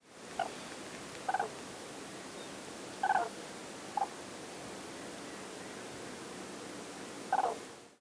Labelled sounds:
Common Crane (Grus grus)
- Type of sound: flight call
- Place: Trizac, Cantal, Auvergne-Rhône-Alpes, France
- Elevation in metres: 1100
- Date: 2017-11-07 17:00
- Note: A group of 19 migrating